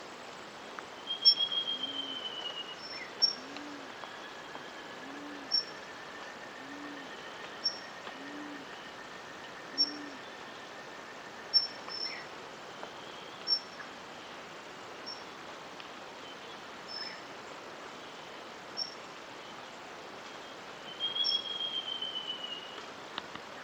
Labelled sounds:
Slaty-crowned Antpitta (Grallaricula nana)
- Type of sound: song
- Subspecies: nana
- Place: La Sofia road, Sucumbios, Ecuador
- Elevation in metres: 2480
- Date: 2011-05-05 7:15